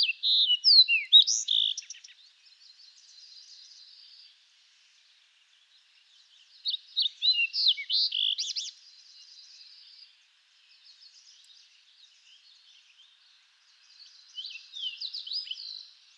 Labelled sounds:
Slate-colored Fox Sparrow (Passerella schistacea)